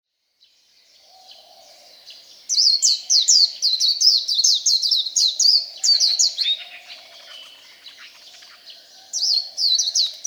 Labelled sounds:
Swinhoe's White-eye (Zosterops simplex)
- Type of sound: dawn song, whisper song
- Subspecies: simplex
- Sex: male
- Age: adult
- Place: Tianlin Community, Shanghai, China
- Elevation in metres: 10
- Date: 2022-05-18 05:00
- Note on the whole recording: Mic: Rode VideoMic NTG Rec: Tascam DR-100mk3 the same bird in XC724994 whisper song started at 04:35, with partners around